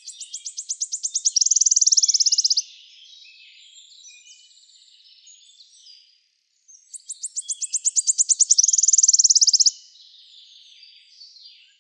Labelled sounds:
Wood Warbler (Phylloscopus sibilatrix)
- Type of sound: song